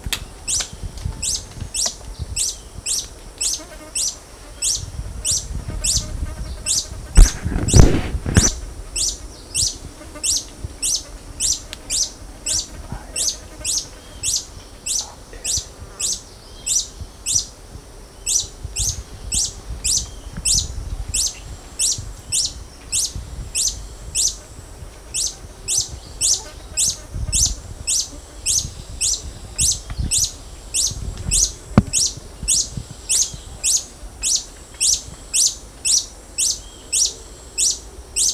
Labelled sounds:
Long-billed Hermit (Phaethornis longirostris)
- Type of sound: song